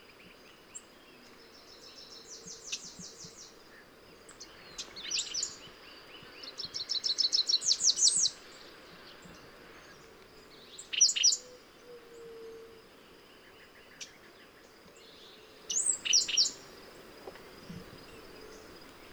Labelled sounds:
Five-striped Sparrow (Amphispizopsis quinquestriata)
- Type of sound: song